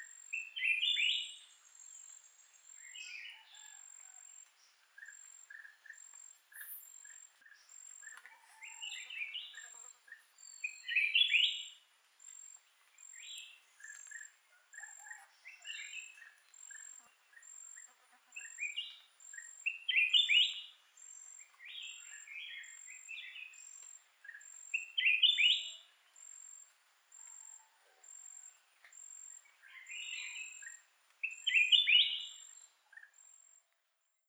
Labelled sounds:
Black-crested Bulbul (Rubigula flaviventris)